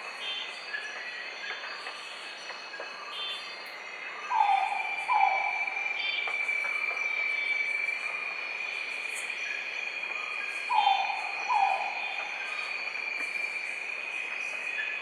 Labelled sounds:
Papuan Boobook (Ninox theomacha)
- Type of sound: song